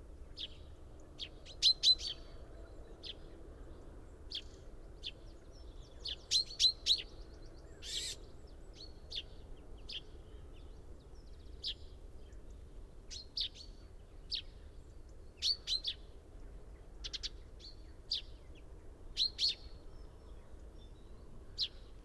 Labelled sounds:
Common Chaffinch (Fringilla coelebs)
- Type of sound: call